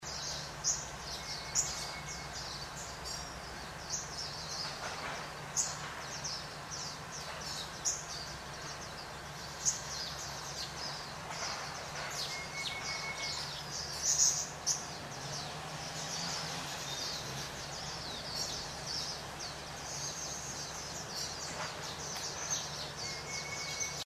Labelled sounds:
Arctic Warbler (Phylloscopus borealis)
- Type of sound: call
- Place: Jiji Township, Nantou County, Taiwan Province, Taiwan
- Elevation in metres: 260
- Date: 2017-03-01 07:50
- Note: 2 individuals calling, call range 4-7kHz